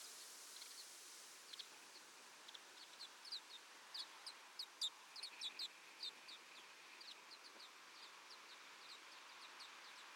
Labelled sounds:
Lapland Longspur (Calcarius lapponicus)
- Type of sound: flight call
- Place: Vicq-sur-Mer, Manche, Normandie, France
- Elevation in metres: 0
- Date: 2020-10-23 17:00